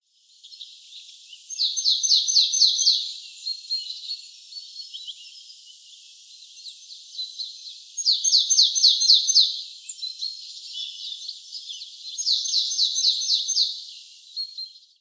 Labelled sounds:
Marsh Tit (Poecile palustris)
- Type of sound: song
- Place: Riesewohld, Dithmarschen, Schleswig-Holstein, Germany
- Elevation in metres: 30
- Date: 2011-03-22
- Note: sound trapped in mixed forest; Periparus ater cannot be excluded fully